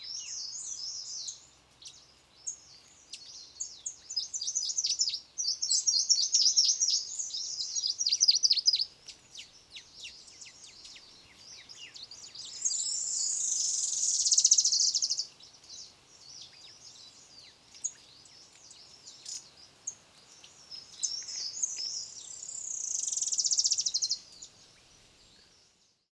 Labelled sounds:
Buff-barred Warbler (Phylloscopus pulcher)
- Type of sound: song